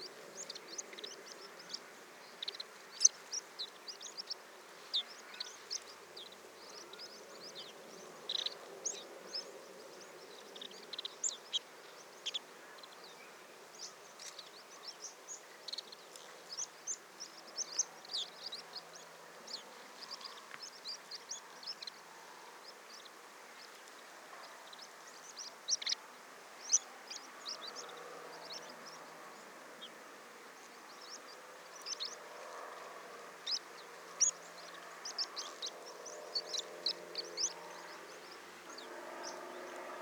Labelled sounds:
Lapland Longspur (Calcarius lapponicus)